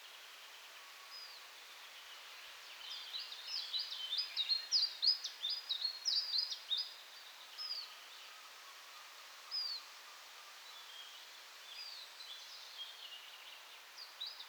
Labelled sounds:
Common Chiffchaff (Phylloscopus collybita)
- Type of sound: song